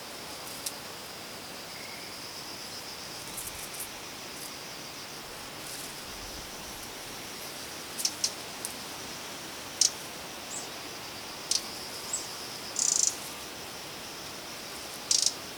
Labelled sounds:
Eurasian Wren (Troglodytes troglodytes)
- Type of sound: alarm call, begging call, call
- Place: Conceição de Tavira, Tavira, Faro, Portugal
- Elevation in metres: 40
- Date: 2019-04-26 19:38